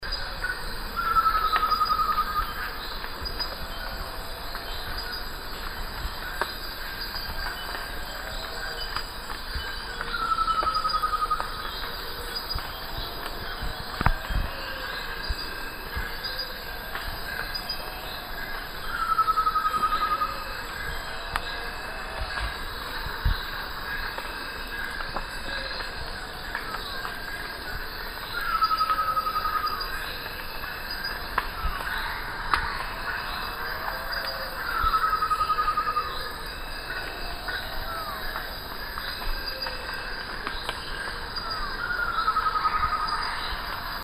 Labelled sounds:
Amazonian Pygmy Owl (Glaucidium hardyi)
- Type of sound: song
- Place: Itaituba, Para, Brazil
- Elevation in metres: 240
- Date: 2013-02-01 06:00